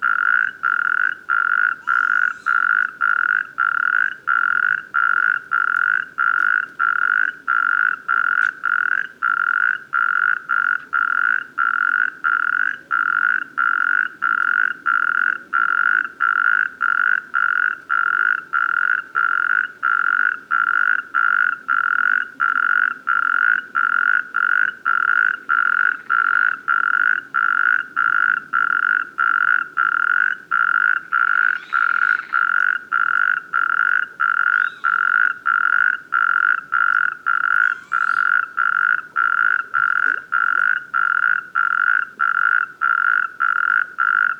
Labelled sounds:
Natterjack Toad (Epidalea calamita)
- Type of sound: advertisement call
- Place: Teivenu karjers, Vecsaules pagasts, Latvia
- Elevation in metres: 20
- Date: 2008-07-07 23:37